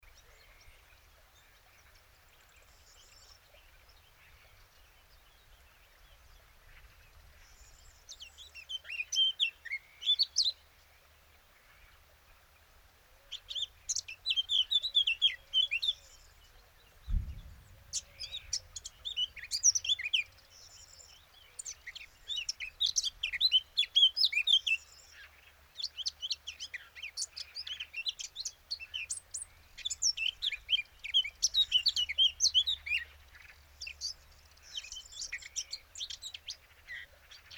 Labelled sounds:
Eurasian Blackcap (Sylvia atricapilla)
- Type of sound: song
- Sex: male
- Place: Alto Guadalquivir (near Villafranca de Córdoba), Córdoba, Andalucía, Spain
- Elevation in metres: 170
- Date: 2018-03-22
- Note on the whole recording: Grabado en una pequeña charca con escasos matorrales alrededor